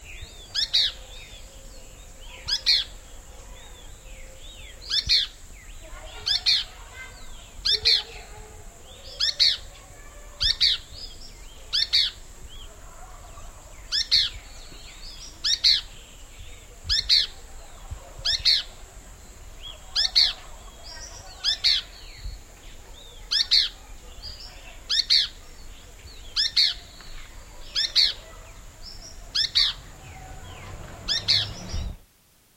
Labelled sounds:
Pale-breasted Spinetail (Synallaxis albescens)
- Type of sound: song
- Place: Suaita, Santander, Colombia
- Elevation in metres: 1400
- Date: 2003-04-08 14:40